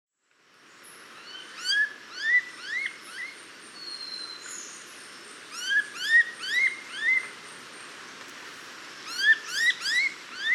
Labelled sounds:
Pale-vented Thrush (Turdus obsoletus)
- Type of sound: call
- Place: Altos del Maria area, Panama
- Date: 2015-02-27 6:00